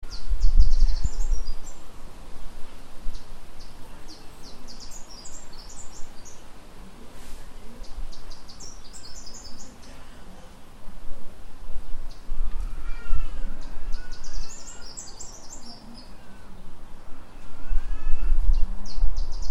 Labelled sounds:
Purple-banded Sunbird (Cinnyris bifasciatus)
- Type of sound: call, flight call
- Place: Busiro (near Kajjansi), Wakiso, Central Region, Uganda
- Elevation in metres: 1200
- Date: 2014-04-04 11:00